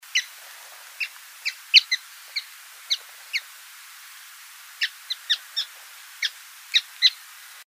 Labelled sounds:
Greyish Miner (Geositta maritima)
- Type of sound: call
- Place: Lomas de Lachay, Lima, Peru
- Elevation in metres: 550
- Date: 2011-01-16